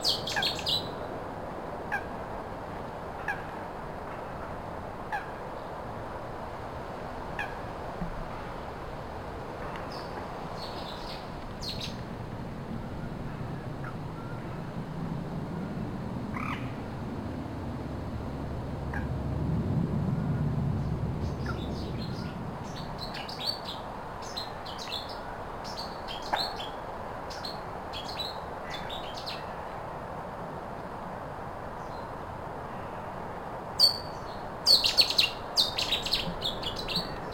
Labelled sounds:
Cetti's Warbler (Cettia cetti)
- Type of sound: call